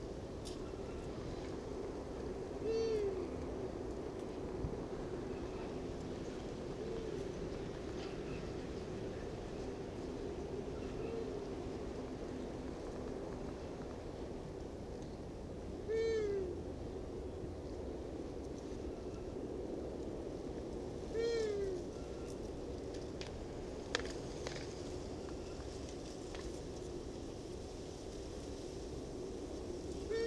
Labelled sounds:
Long-eared Owl (Asio otus)